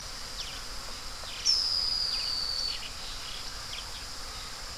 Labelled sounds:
Plain Inezia (Inezia inornata)
- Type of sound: song
- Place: Pantanal, Porto Jofre area, Mato Grosso, Brazil
- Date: 2005-07-29 09:00
- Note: ID certainty 100%. (Archiv. tape 377 side A track 41 seq. A)